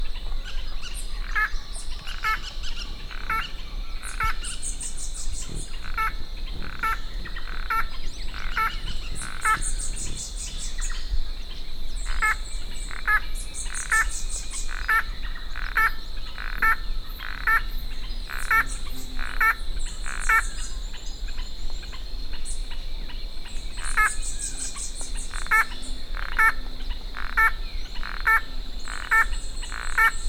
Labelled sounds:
Rio de Janeiro Antbird (Cercomacra brasiliana)
- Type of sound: song
- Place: Bandeira, Minas Gerais, Brazil
- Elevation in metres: 320
- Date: 2016-09-30 06:00